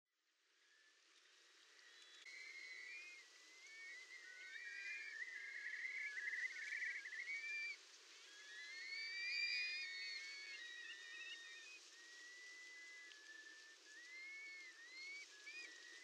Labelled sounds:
Eurasian Whimbrel (Numenius phaeopus)
- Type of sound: flight call
- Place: Observatorio de aves El Pico, Ría de la Villa, Asturies, Spain
- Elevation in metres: 0
- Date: 2021-04-20 18:00
- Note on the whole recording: Migrating flock landing